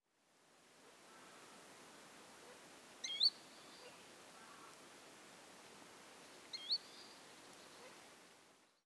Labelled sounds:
Green Sandpiper (Tringa ochropus)
- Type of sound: flight call
- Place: Gmina Śmigiel (near Zgliniec), Kościan County, Greater Poland Voivodeship, Poland
- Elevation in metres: 70
- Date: 2023-08-29 15:00